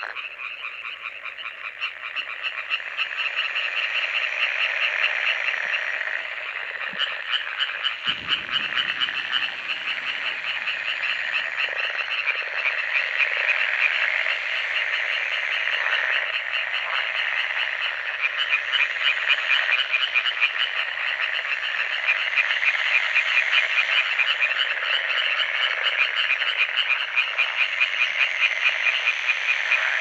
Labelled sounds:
Pool Frog (Pelophylax lessonae)
- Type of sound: advertisement call